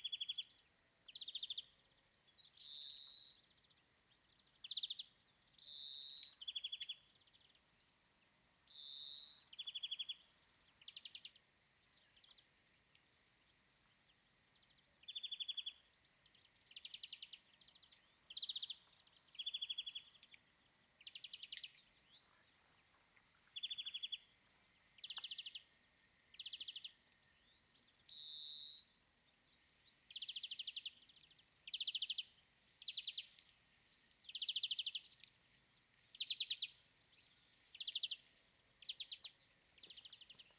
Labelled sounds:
European Greenfinch (Chloris chloris)
- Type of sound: song